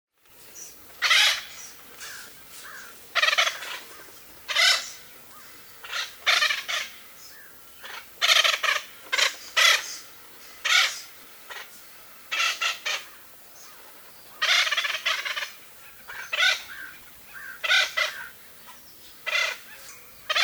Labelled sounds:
Acorn Woodpecker (Melanerpes formicivorus)
- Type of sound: call
- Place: Pamo Valley, Ramona, San Diego County, California, United States
- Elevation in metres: 300
- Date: 2021-06-11 06:54